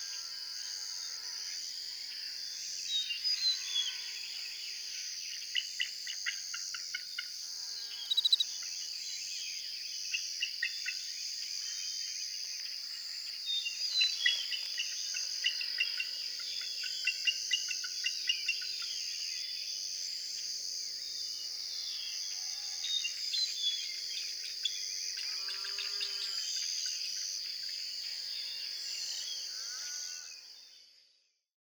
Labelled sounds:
Bald Eagle (Haliaeetus leucocephalus)
- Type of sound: call